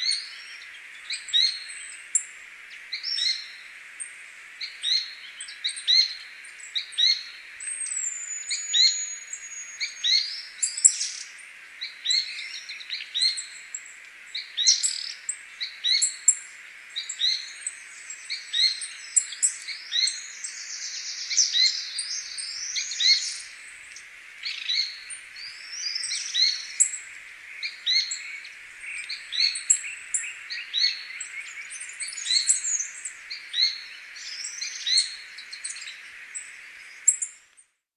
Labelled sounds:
Azara's Spinetail (Synallaxis azarae)
- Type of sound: song